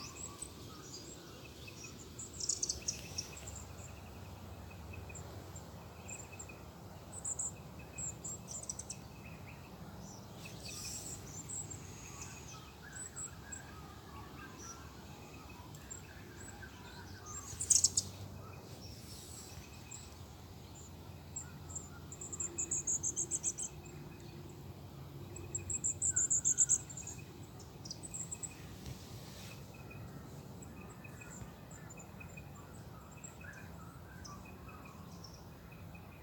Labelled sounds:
Variegated Fairywren (Malurus lamberti)
- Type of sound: song
- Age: adult
- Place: Chermside Hills Reserve (near Chermside West), Brisbane City, Queensland, Australia
- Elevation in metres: 40
- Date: 2020-05-17 06:40